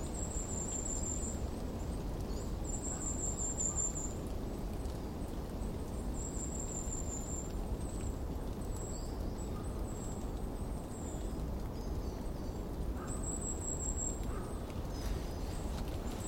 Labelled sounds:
Common Firecrest (Regulus ignicapilla)
- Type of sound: call